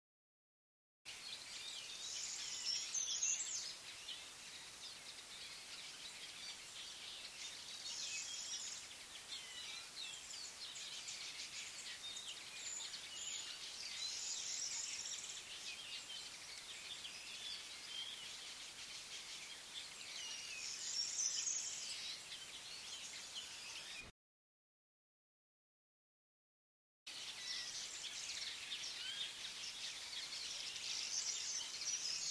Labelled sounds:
Short-toed Treecreeper (Certhia brachydactyla)